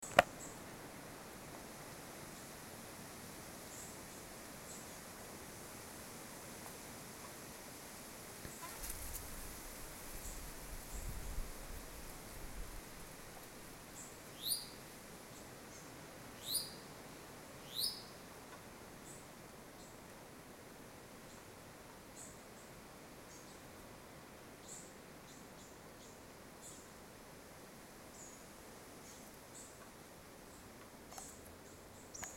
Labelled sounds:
Yellow-olive Flatbill (Tolmomyias sulphurescens)
- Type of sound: call
- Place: Parque Provincial Cruce Caballero, San Pedro, Misiones, Argentina
- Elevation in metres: 615
- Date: 2012-05-18 09:41
- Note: Distance to mic. 10m, almost directly above in subcanopy. Open old growth Atlantic forest